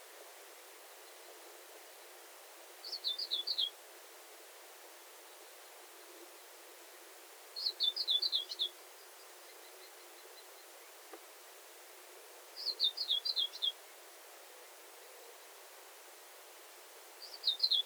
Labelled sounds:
Common Whitethroat (Curruca communis)